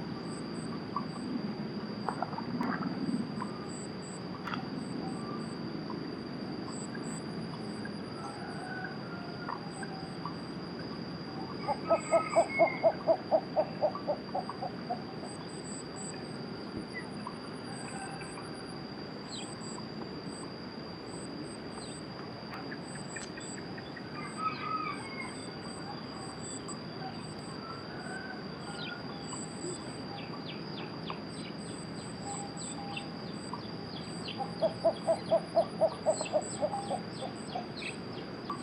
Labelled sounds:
Cinnamon Bittern (Ixobrychus cinnamomeus)